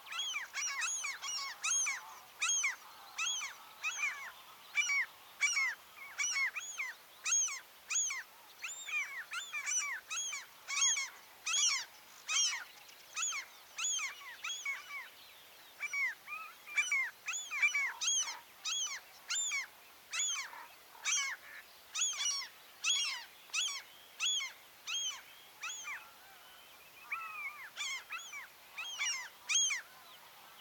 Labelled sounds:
Common Gull (Larus canus)
- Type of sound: alarm call